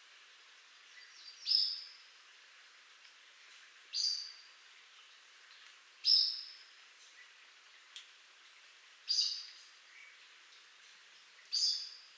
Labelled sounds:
Scaly-throated Foliage-gleaner (Anabacerthia variegaticeps)
- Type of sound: call